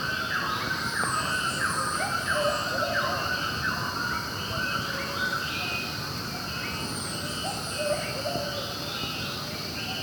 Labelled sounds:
Rufous-breasted Wood Quail (Odontophorus speciosus)
- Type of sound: song